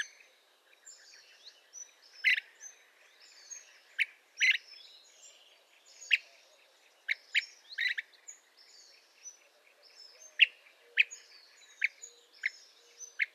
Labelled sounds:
Brown-crested Flycatcher (Myiarchus tyrannulus)